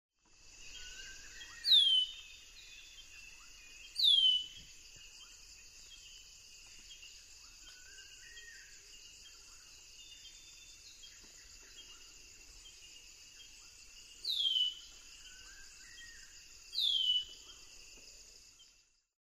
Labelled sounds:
White-tailed Ant Thrush (Neocossyphus poensis)
- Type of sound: call
- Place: Kakum National Park, Ghana
- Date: 2022-03-22 06:00